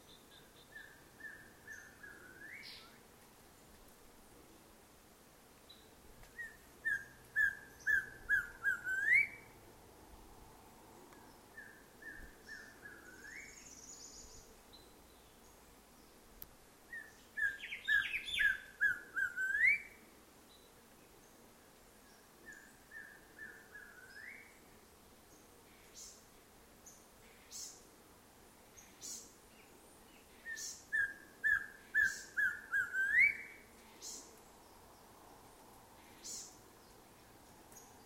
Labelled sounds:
Watkins's Antpitta (Grallaria watkinsi)
- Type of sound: song